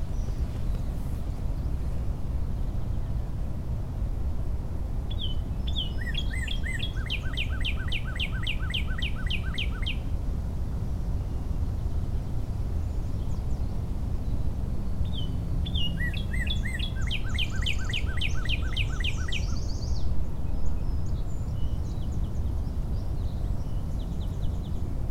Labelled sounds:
Northern Cardinal (Cardinalis cardinalis)
- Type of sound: song